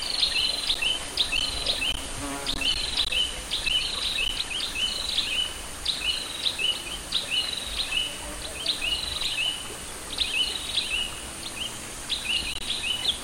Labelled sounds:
Olive-backed Tailorbird (Orthotomus sepium)
- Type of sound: call
- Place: Cibodas Botanical Gardens, Java, Indonesia
- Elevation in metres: 1100
- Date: 2014-10-02 10:30